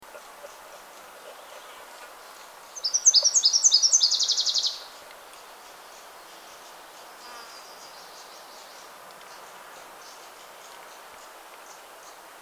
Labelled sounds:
Nashville Warbler (Leiothlypis ruficapilla)
- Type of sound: song
- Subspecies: ridgwayi
- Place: Keenes Horse Camp/ Muddy Meadows Area, Skamania County, Washington, United States
- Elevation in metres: 1300
- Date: 2015-06-17 09:58